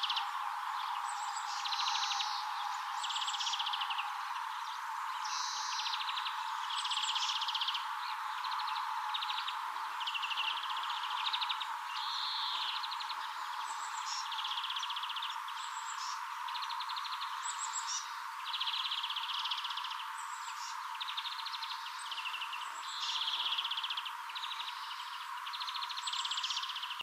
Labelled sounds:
Eurasian Blue Tit (Cyanistes caeruleus)
- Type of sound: call